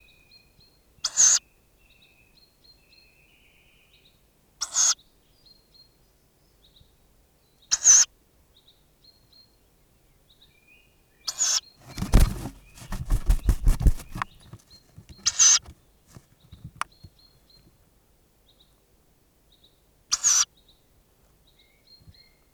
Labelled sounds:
Tawny Owl (Strix aluco)
- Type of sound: call
- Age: nestling
- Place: Kielder Forest, Northumberland, England, United Kingdom
- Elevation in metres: 200
- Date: 1988-06-11 20:00
- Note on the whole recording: young (2) in nest, adult absent; mic in nest box